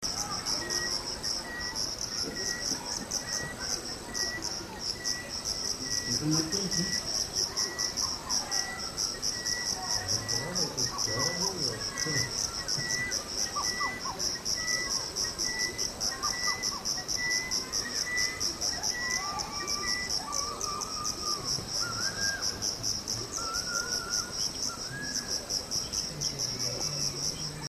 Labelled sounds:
Helmeted Guineafowl (Numida meleagris)
- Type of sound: Call
- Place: Lac Le Carat, Ambatofotsy, 20kms South of Antananarivo, Madagascar
- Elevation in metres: 1270
- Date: 2012-01-24